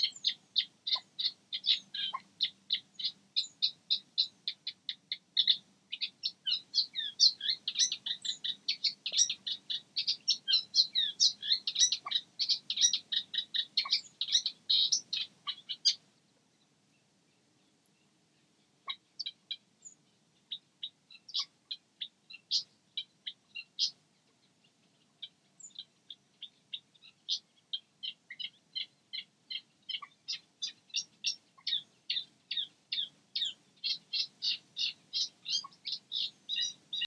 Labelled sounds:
Eurasian Reed Warbler (Acrocephalus scirpaceus)
- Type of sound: song